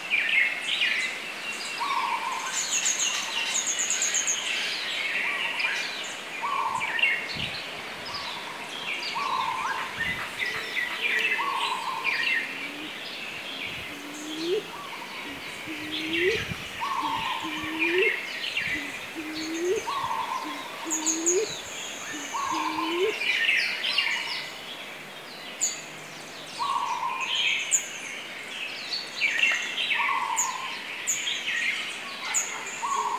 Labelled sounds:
Malagasy Turtle Dove (Nesoenas picturatus)
- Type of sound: song